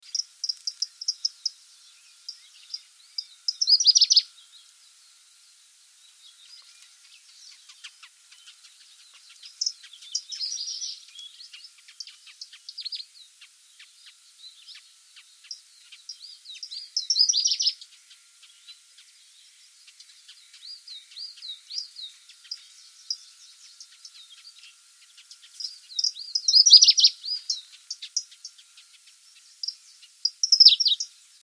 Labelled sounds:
Yellow-streaked Warbler (Phylloscopus armandii)
- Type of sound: song
- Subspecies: armandii
- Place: China Mian shan, Shanxi province, China
- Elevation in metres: 1600
- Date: 2006-05-05 06:00